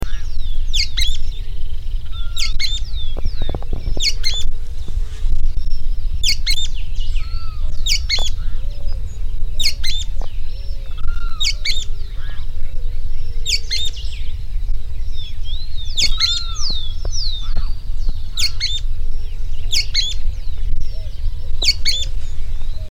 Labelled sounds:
Sooty-fronted Spinetail (Synallaxis frontalis)
- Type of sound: song
- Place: Puerto Boca, Gualayachú, Entre Rios, Argentina
- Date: 2004-11-15